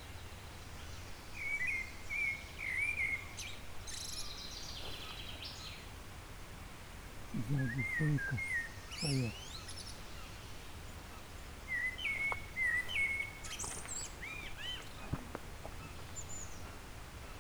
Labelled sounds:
Common Blackbird (Turdus merula)
- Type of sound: song